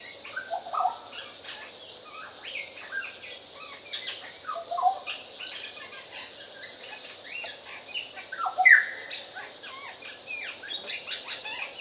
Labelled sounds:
Black-headed Oriole (Oriolus larvatus)
- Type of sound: song
- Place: Hoedspruit, South Africa
- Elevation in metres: 550
- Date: 2020-11-15 11:00
- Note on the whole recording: Oriole singing from the top of a very tall Knobthorn tree off our deck